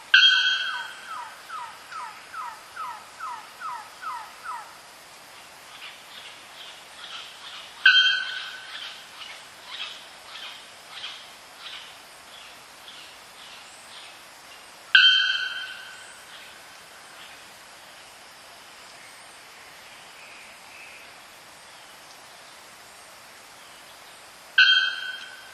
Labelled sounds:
Bare-throated Bellbird (Procnias nudicollis)
- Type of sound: song